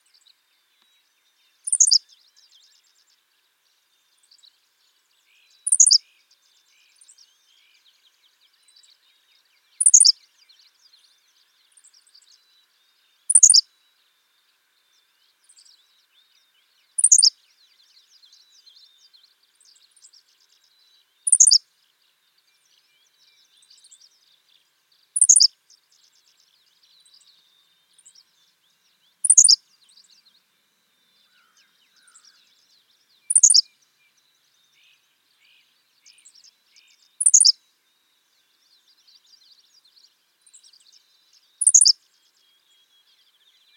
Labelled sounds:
Henslow's Sparrow (Centronyx henslowii)
- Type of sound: song